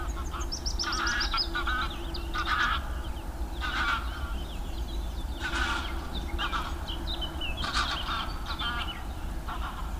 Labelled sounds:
Greylag Goose (Anser anser)
- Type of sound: flight call
- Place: Linden, Cuijk, Noord-Brabant, Netherlands
- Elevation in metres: 10
- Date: 2021-04-29 08:42